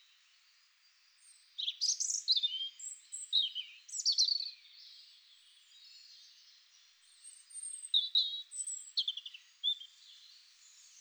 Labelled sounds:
European Robin (Erithacus rubecula)